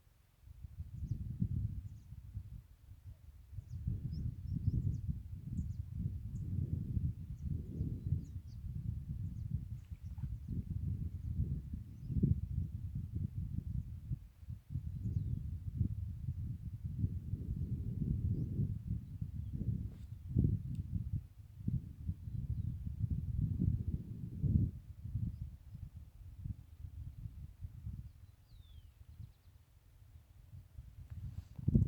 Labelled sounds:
Horned Lark (Eremophila alpestris)